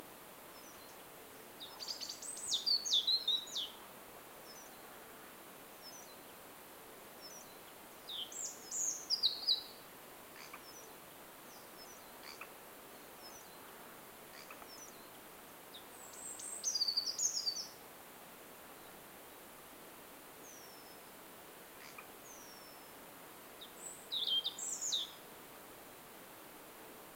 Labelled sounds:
European Robin (Erithacus rubecula)
- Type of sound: song
- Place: Malaryta, Malarycki rajon, Brest Region, Belarus
- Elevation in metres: 150
- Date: 2024-04-07 11:44